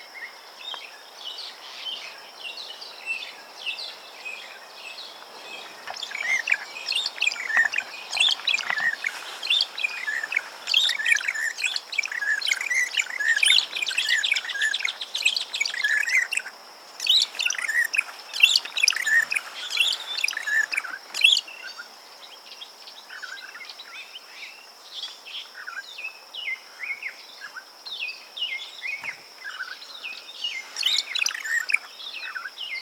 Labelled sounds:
Magpie Shrike (Urolestes melanoleucus)
- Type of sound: song